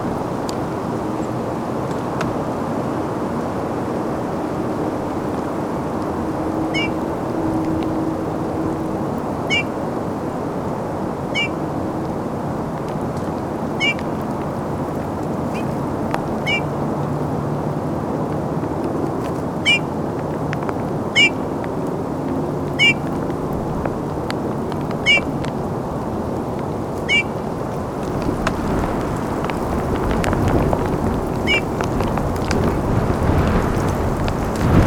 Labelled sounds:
Eurasian Bullfinch (Pyrrhula pyrrhula)
- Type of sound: call